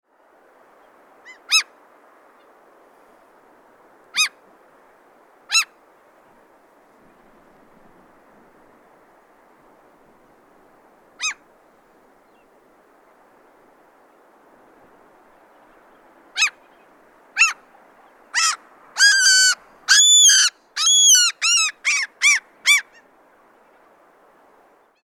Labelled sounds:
Common Gull (Larus canus)
- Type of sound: call, long call
- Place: Flakstad, Nordland, Norway
- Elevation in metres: 10
- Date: 2018-05-30